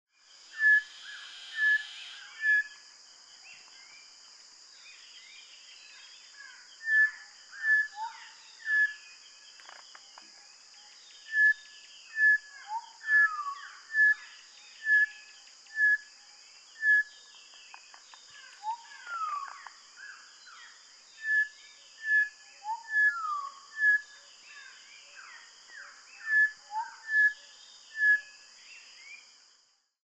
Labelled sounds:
Margaret's Batis (Batis margaritae)
- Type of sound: song
- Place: Mavunda forest north of Nyundu, North-western province, Zambia
- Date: 2019-09-24 07:30